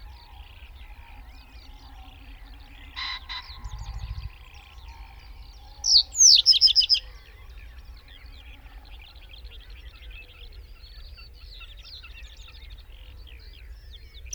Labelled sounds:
Common Reed Bunting (Emberiza schoeniclus)
- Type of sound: song